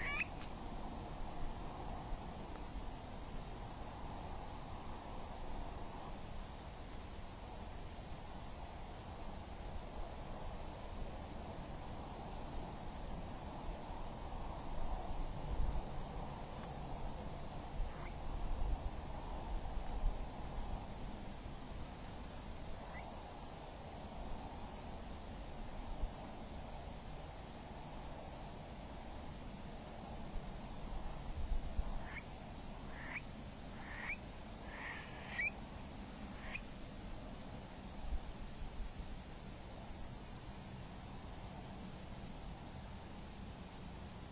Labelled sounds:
Eurasian Stone-curlew (Burhinus oedicnemus)
- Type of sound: call